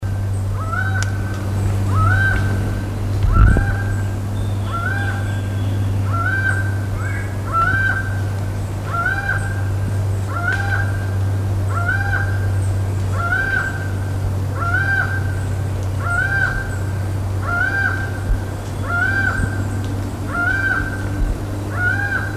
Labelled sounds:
Laughing Falcon (Herpetotheres cachinnans)
- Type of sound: song
- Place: Ubatuba, SP. Corcovado, Brazil
- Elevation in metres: 20
- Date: 1995-04-29 07:30
- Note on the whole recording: humid forest at the foot of the Serra do Mar - truncated